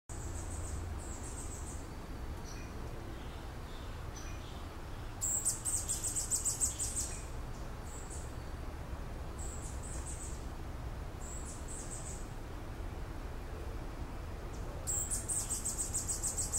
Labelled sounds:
Blue-throated Sapphire (Chlorestes eliciae)
- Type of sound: song
- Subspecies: eliciae
- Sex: male
- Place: Concepción, Atenas, Provincia de Alajuela, Costa Rica
- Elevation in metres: 460
- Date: 2017-01-21 07:00
- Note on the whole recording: Grabacion sin modificar. Dos machos vocalizando en el borde del bosque, perchas secas a escasos metros del suelo (sotobosque)